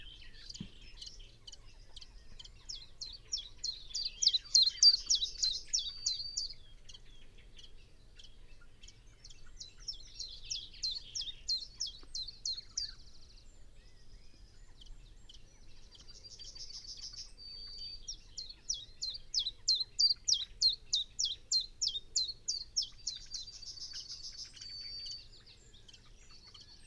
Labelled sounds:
Common Chiffchaff (Phylloscopus collybita)
- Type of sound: song
- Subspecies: collybita
- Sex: male
- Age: adult
- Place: Ryedale District (near Helperthorpe), North Yorkshire, England, United Kingdom
- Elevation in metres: 80
- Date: 2022-05-31 06:56
- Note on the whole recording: Chiffchaff song ... not edited ... background noise ... female visiting nest ... recorded close to nest site